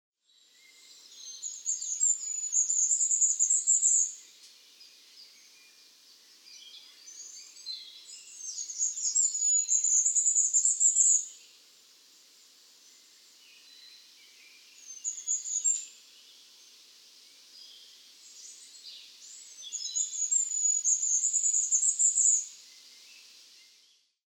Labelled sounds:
Madeira Firecrest (Regulus madeirensis)
- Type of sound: song
- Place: São Gonçalo, Madeira, Madeira, Portugal
- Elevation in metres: 500
- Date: 2017-06-06 16:30